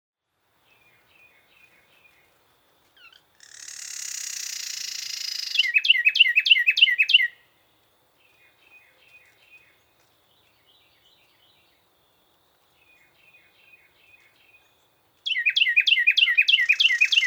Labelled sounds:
Carolina Wren (Thryothorus ludovicianus)
- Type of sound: call
- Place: Pine Island Conservation Area, Merritt Island, Florida, United States
- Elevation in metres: 0
- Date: 2014-03-10 06:51